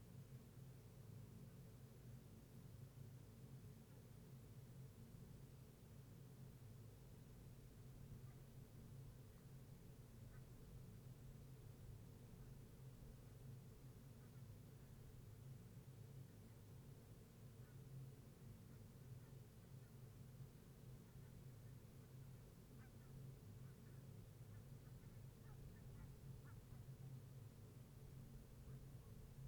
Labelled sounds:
Barnacle Goose (Branta leucopsis)
- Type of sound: nocturnal flight call